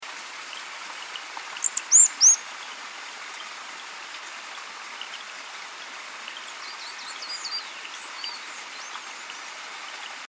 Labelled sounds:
Neblina Metaltail (Metallura odomae)
- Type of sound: call
- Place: Cerro Toledo, Podocarpus NP, Loja, Ecuador
- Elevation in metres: 3100
- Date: 2018-03-29